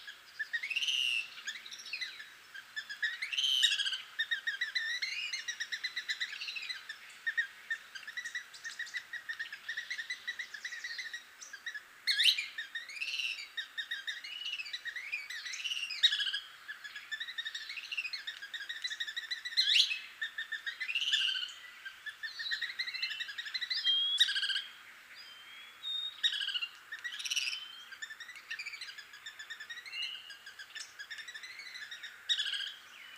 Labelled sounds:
Thick-billed Kingbird (Tyrannus crassirostris)
- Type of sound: call